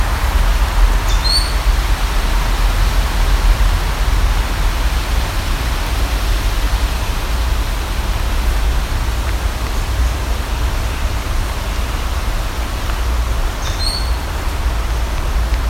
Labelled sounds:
Broad-winged Hawk (Buteo platypterus)
- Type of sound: call
- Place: Westford, Middlesex County, Massachusetts, United States
- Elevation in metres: 70
- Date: 2020-07-11 19:00